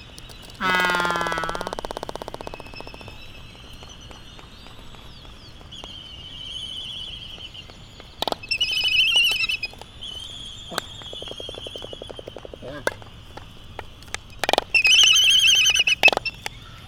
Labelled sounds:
Laysan Albatross (Phoebastria immutabilis)